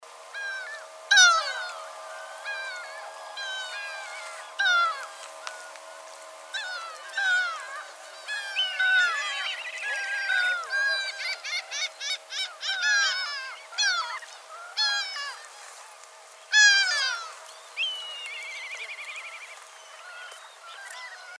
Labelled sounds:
Sooty Gull (Ichthyaetus hemprichii)
- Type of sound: flight call
- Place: Makkah Province, Saudi Arabia
- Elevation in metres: 0
- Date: 2014-01-19 08:00